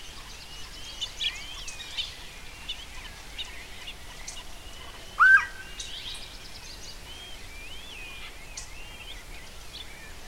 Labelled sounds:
Elegant Quail (Callipepla douglasii)
- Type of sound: song